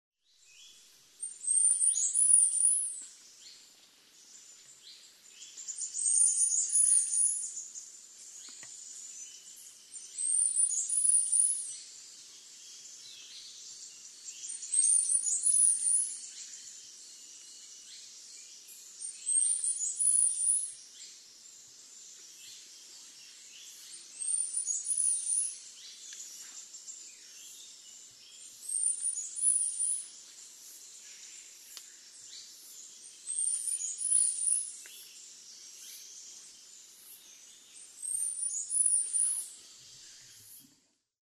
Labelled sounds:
Chestnut-capped Brushfinch (Arremon brunneinucha)
- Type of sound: song
- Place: Piedra del Amor, Huila, Colombia
- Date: 2021-11-15 06:00